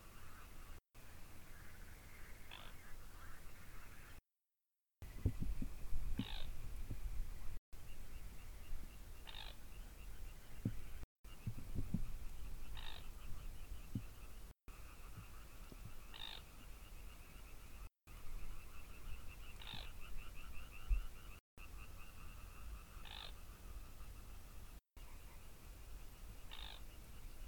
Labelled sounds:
Baillon's Crake (Zapornia pusilla)
- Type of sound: call